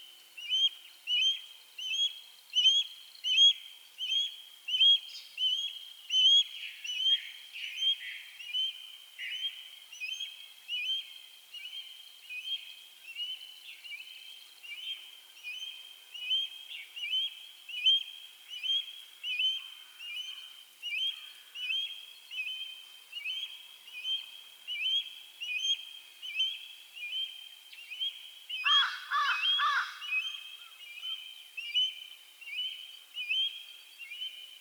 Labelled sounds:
Western Osprey (Pandion haliaetus)
- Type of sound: display flight